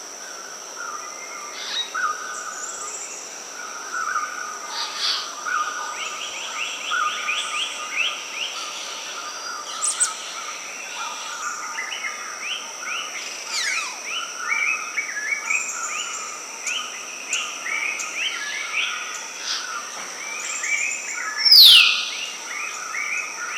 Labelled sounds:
Southern Hill Myna (Gracula indica)
- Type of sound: call, song
- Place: Udawattakele, Kandy, Sri Lanka
- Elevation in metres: 600
- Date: 2007-03-16 06:30
- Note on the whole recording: A pair high up in trees, along road below Forest Office